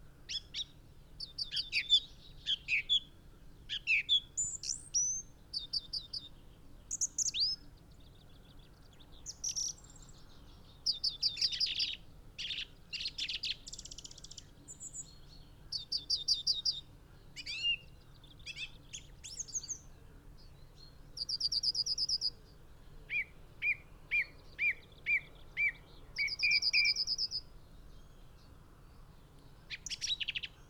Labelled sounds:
Song Thrush (Turdus philomelos)
- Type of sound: song